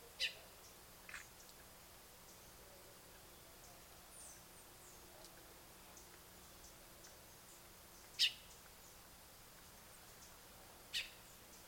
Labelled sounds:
Flame-rumped Tanager (Ramphocelus flammigerus)
- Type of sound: song